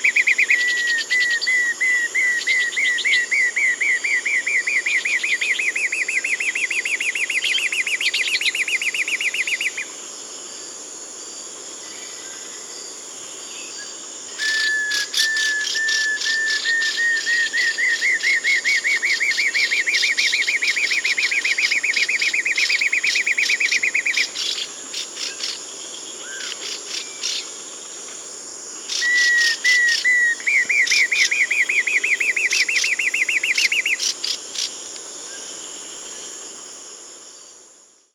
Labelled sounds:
Black-and-yellow Broadbill (Eurylaimus ochromalus)
- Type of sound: song